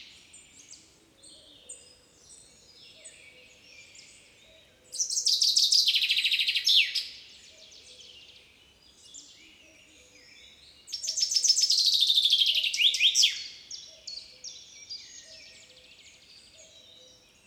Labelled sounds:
Common Chaffinch (Fringilla coelebs)
- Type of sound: song